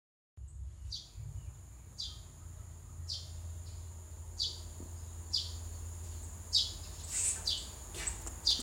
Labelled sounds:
Eurasian Tree Sparrow (Passer montanus)
- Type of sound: call
- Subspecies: malaccensis
- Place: Stapok area of Batu Kawa, Bahagian Kuching, Sarawak, Malaysia
- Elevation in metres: 20
- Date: 2018-11-11 07:15
- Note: Raw recording: unmodified. Bird landed briefly on a telephone wire, calling before flying off again